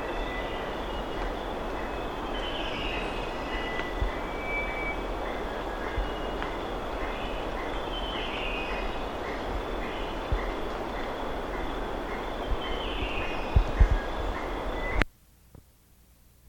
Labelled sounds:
Chestnut-breasted Wren (Cyphorhinus thoracicus)
- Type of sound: song